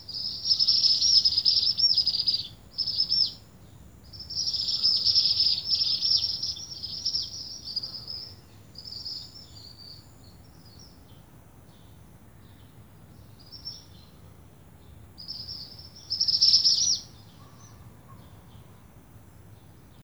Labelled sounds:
Asian Palm Swift (Cypsiurus balasiensis)
- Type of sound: call